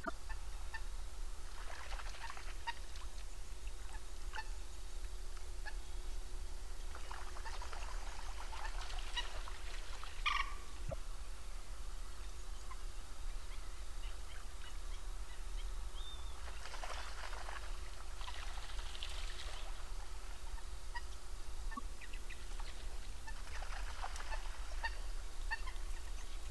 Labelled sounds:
Common Moorhen (Gallinula chloropus)
- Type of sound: call